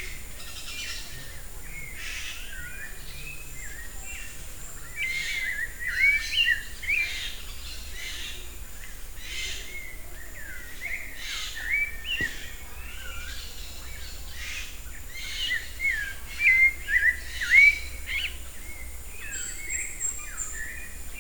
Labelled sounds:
Clay-colored Thrush (Turdus grayi)